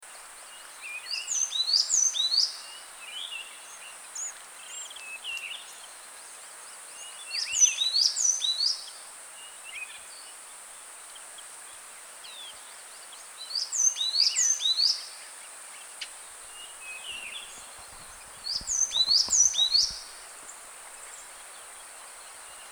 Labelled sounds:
Cabanis's Bunting (Emberiza cabanisi)
- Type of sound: song
- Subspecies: orientalis
- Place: Camp-ranger post near border, Nyika NP, Zambia
- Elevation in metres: 2200
- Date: 2015-12-02 07:28